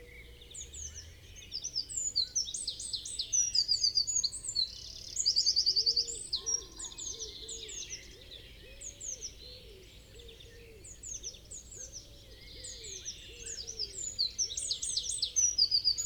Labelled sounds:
Eurasian Wren (Troglodytes troglodytes)
- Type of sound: song
- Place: Ryedale District (near Helperthorpe), North Yorkshire, England, United Kingdom
- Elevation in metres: 80
- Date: 2015-05-01 05:35